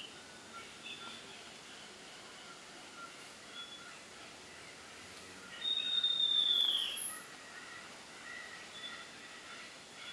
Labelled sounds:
Southern Chestnut-tailed Antbird (Sciaphylax hemimelaena)
- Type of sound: song